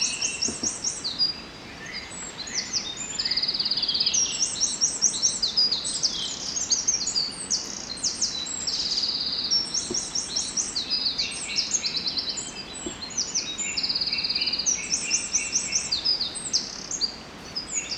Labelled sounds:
Eurasian Wren (Troglodytes troglodytes)
- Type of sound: song